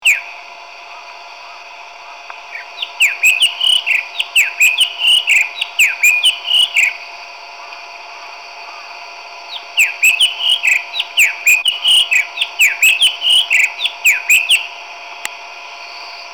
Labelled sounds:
Rufous-necked Laughingthrush (Pterorhinus ruficollis)
- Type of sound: song
- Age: adult
- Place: Lay Shi, Hkamti, Sagaing Region, Myanmar
- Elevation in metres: 900
- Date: 2012-03-10 10:00